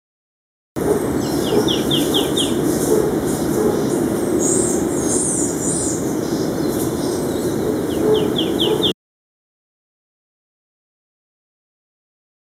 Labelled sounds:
Golden Vireo (Vireo hypochryseus)
- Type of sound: call, song
- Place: Morelia, Morelia, Michoacán, Mexico
- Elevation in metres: 1900
- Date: 2017-05-17 09:00
- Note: Pine Forest